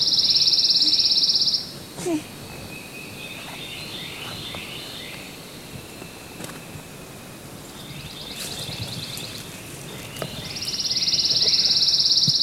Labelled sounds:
Pine Warbler (Setophaga pinus)
- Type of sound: song